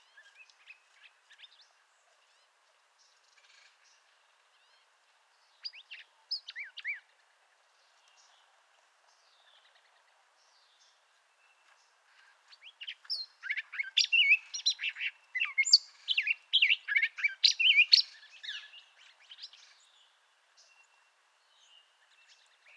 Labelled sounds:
Curve-billed Thrasher (Toxostoma curvirostre)
- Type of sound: song